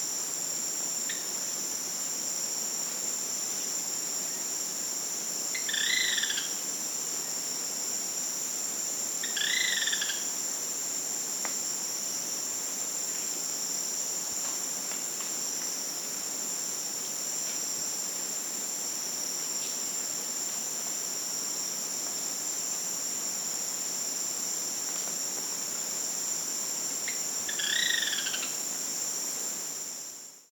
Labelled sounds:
White-eyed Tody-Tyrant (Hemitriccus zosterops)
- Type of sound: song